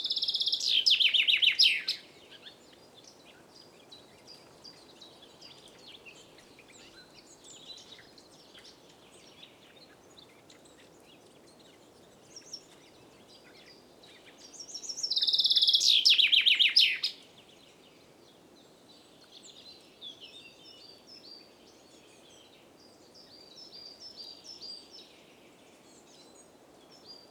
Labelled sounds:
Common Chaffinch (Fringilla coelebs)
- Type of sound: song